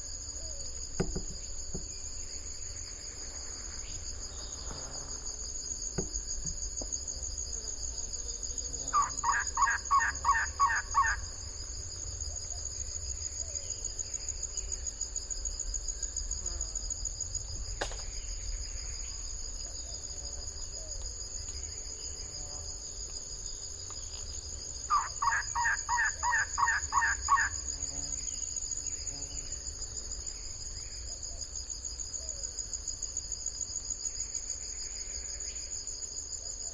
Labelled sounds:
Elegant Trogon (Trogon elegans)
- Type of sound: song